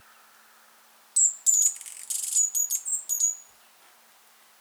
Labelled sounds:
Green-backed Firecrown (Sephanoides sephaniodes)
- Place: Estancilla, Valdivia, Chile
- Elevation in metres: 0
- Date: 2023-09-28 14:00
- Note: Wav PCM estéreo 16bit 96Khz HPF 860Hz 12dB/oct